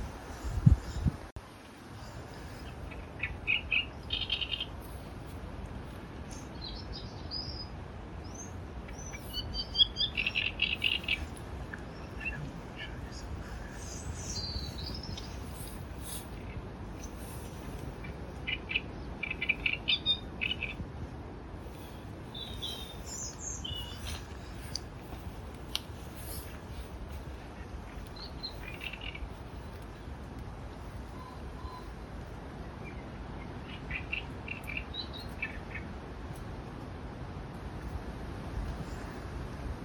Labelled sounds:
Great Reed Warbler (Acrocephalus arundinaceus)